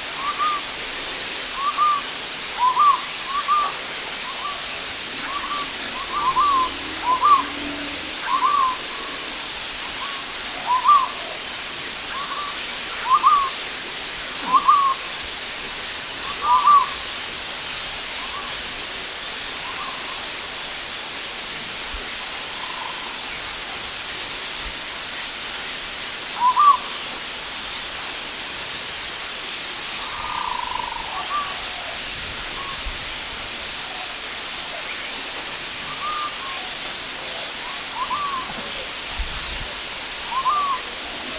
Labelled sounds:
Barred Dove (Geopelia maugeus)
- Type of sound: call
- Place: Wetar Island, Indonesia
- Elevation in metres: 190
- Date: 2014-10-12 08:00